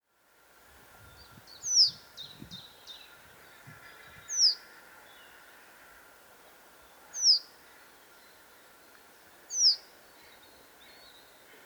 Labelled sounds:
Common Reed Bunting (Emberiza schoeniclus)
- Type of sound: call
- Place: King's Lynn and West Norfolk District (near Bawsey), Norfolk, England, United Kingdom
- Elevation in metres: 10
- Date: 2023-04-04 09:30